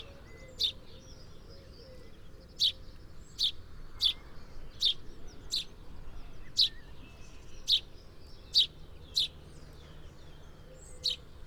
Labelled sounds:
Eurasian Tree Sparrow (Passer montanus)
- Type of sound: call
- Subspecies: montanus
- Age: adult
- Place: Ryedale District (near Helperthorpe), North Yorkshire, England, United Kingdom
- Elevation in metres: 80
- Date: 2021-02-21 07:29
- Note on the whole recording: Tree sparrow call ... dpa 4060s in parabolic on tripod to MixPre3 ... not edited ... background noise